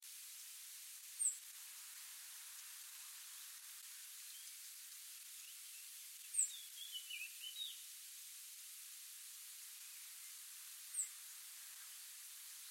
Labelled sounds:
Rock Bunting (Emberiza cia)
- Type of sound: call
- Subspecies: cia
- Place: Torre del Bierzo, Castilla y Leon, Spain
- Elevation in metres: 868
- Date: 2009-06-12 16:00